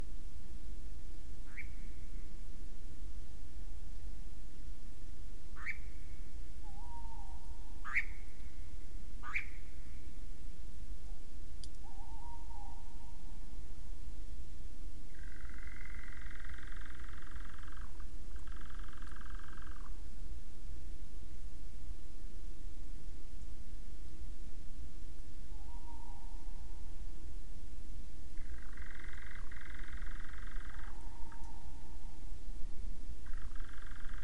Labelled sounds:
European Nightjar (Caprimulgus europaeus)
- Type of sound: call, flight call
- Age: adult
- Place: Bishops Wood, near Chipnall, Shropshire/Staffordshire, England, United Kingdom
- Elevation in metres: 140
- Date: 2022-06-15 03:00
- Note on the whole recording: 'Groink' flight call, trill and wing claps